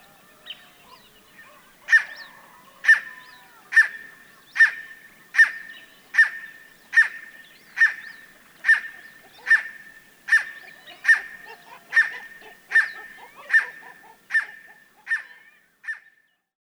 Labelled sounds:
Scarlet-throated Tanager (Compsothraupis loricata)
- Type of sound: chamado